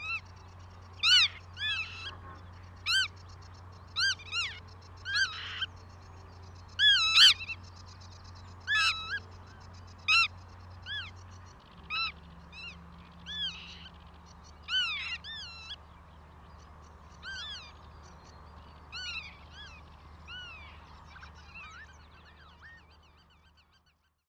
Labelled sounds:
Black-tailed Godwit (Limosa limosa)